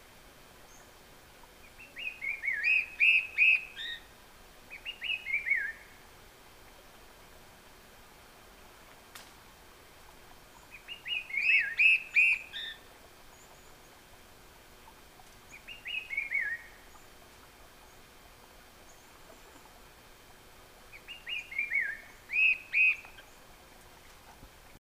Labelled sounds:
Brown-capped Laughingthrush (Trochalopteron austeni)
- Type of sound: song